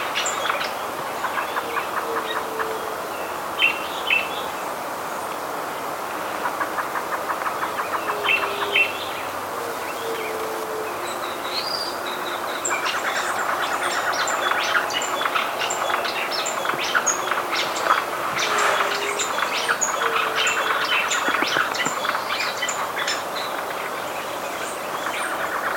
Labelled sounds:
Curve-winged Sabrewing (Pampa curvipennis)
- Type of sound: song